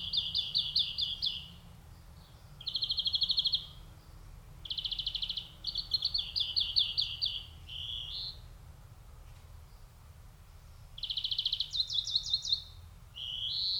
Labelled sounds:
European Greenfinch (Chloris chloris)
- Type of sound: song